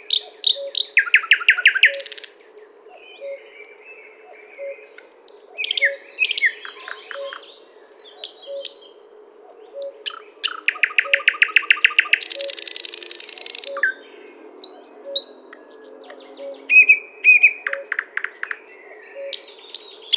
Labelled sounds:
Thrush Nightingale (Luscinia luscinia)
- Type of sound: song